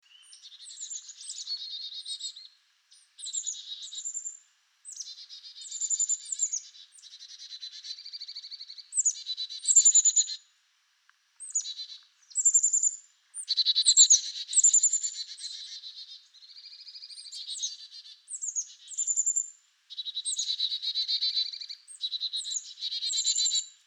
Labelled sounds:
Carolina Chickadee (Poecile carolinensis)
- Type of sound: alarm call
- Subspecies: extimus
- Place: McCormack Lake, Mark Twain NF, MO, United States
- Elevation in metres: 180
- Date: 2023-05-22 16:54
- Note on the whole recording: at least four birds energetically fussing about something I could not figure out